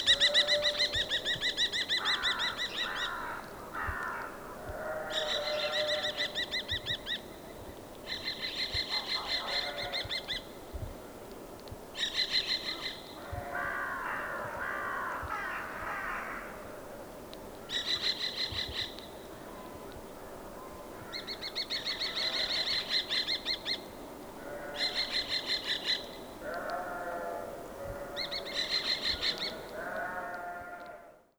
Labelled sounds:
Common Kestrel (Falco tinnunculus)